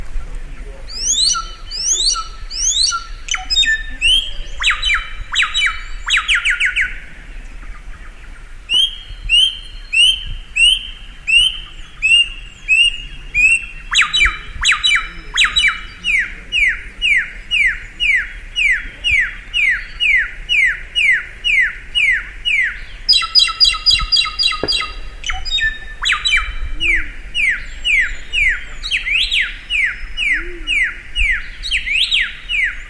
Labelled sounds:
Bare-throated Whistler (Pachycephala nudigula)
- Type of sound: song
- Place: Golo Lusang, Flores, Indonesia
- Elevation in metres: 1400
- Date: 2015-07-31 06:30
- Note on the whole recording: An outstanding songster!